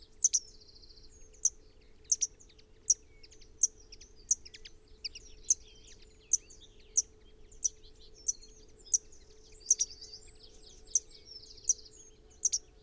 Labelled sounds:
White Wagtail (Motacilla alba)